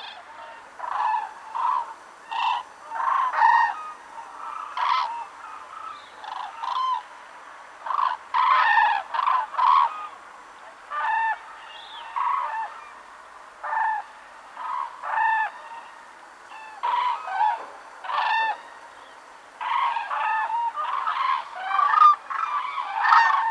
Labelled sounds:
Black-necked Crane (Grus nigricollis)